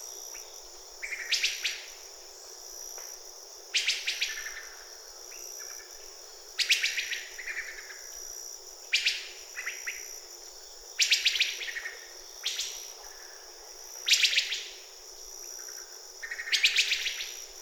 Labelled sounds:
Wood Thrush (Hylocichla mustelina)
- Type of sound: call